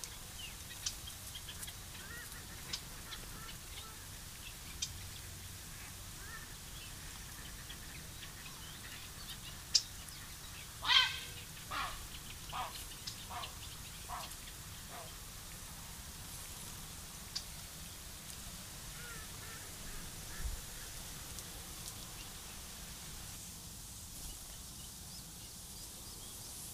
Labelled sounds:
African Reed Warbler (Acrocephalus baeticatus)